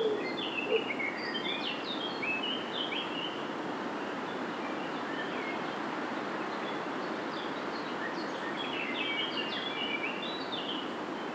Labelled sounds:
Common Wood Pigeon (Columba palumbus)
- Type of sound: song